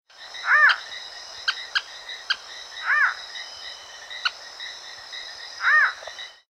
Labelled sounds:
Barred Antshrike (Thamnophilus doliatus)
- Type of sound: call
- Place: Allpahuayo - Mishana Reserve, Loreto, Peru
- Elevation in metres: 120
- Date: 2010-07-19 17:40